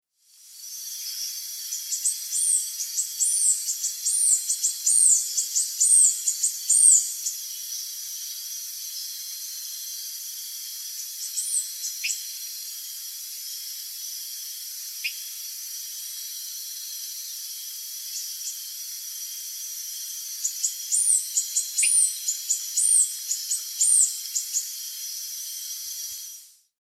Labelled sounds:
Black-and-gold Tanager (Bangsia melanochlamys)
- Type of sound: song
- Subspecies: gutturalis
- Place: RNA Las Tangaras near Carmen del Atrato, Antioquia, Colombia
- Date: 2011-02-08 17:00